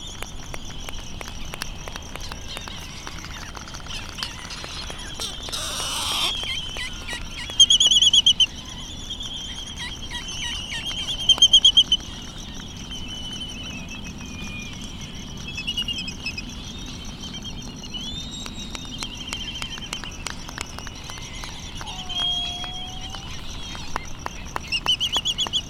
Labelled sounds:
Laysan Albatross (Phoebastria immutabilis)